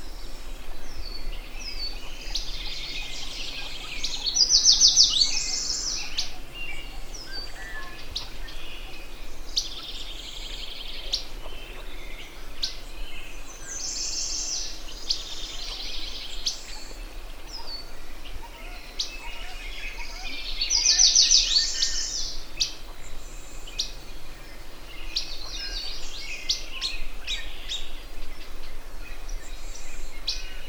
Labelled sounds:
Least Flycatcher (Empidonax minimus)
- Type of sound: call